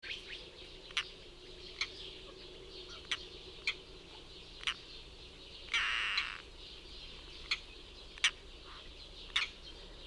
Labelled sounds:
European Roller (Coracias garrulus)
- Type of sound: call
- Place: Chui, Chuy Province, Kyrgyzstan
- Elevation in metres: 900
- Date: 2005-07-23 07:00